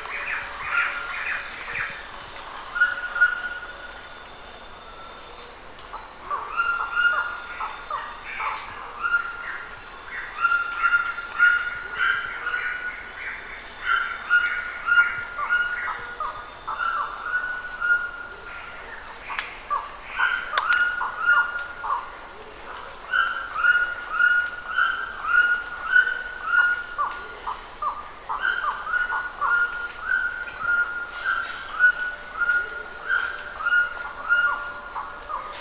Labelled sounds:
Manu Antbird (Cercomacra manu)
- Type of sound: song